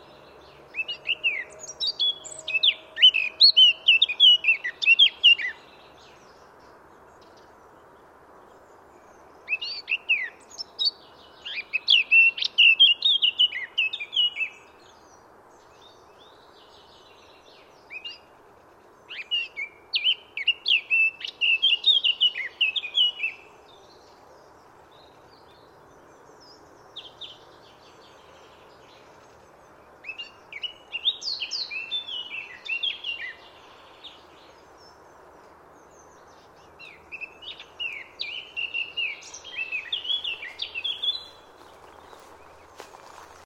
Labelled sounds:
Eurasian Blackcap (Sylvia atricapilla)
- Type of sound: song